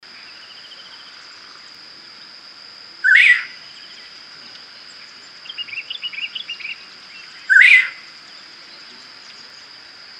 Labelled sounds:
Black-headed Gonolek (Laniarius erythrogaster)
- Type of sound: call
- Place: Hippo Point, Kisumu, Kisumu County, Kenya
- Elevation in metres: 1100
- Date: 2018-11-25 07:49